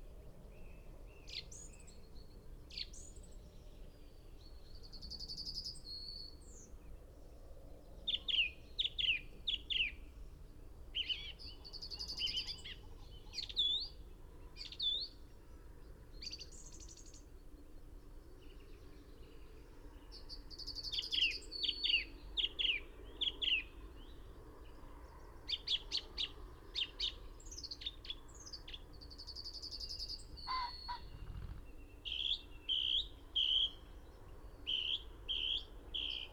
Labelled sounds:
Song Thrush (Turdus philomelos)
- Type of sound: song